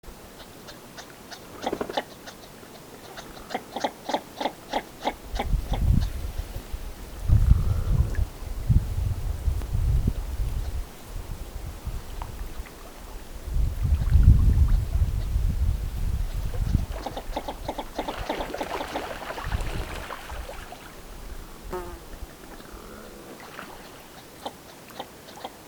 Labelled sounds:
Northern Shoveler (Spatula clypeata)
- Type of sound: call, song
- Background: Smew (Mergellus albellus)
- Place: Momskiy Natsional'nyy Ulus, Sakha Republic, Russian Federation
- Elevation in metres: 500
- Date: 2021-06-13 05:30